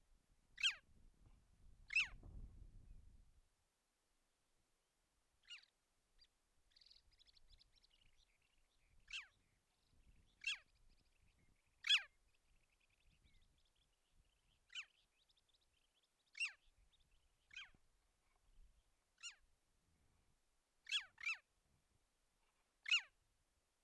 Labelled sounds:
Long-tailed Jaeger (Stercorarius longicaudus)
- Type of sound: call
- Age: adult
- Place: Kytalyk Reserve, Sakha Republic, Russian Federation
- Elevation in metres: 10
- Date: 2019-06-14 15:30
- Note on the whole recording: Recorded by an ornithologist, Sergei Sleptsov, from Russian Academy of Science